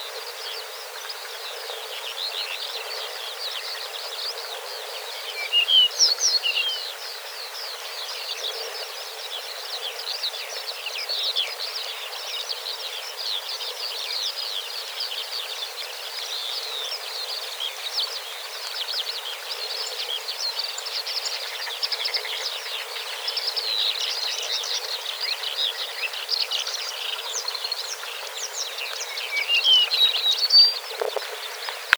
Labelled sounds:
Yellow-breasted Bunting (Emberiza aureola)
- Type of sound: song
- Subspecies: ornata
- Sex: male
- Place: China Fujin Hei Yupao National Wetlands Park, Heilongjiang, China
- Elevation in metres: 60
- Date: 2012-07-04 07:40
- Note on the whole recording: This recording is currently restricted. Explain this. Singing in an arable area just outside the wetland reserve from a low but exposed perch